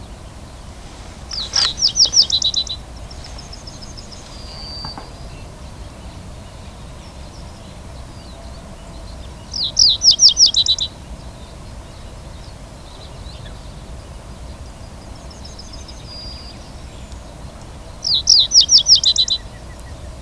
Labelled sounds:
Common Reed Bunting (Emberiza schoeniclus)
- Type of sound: song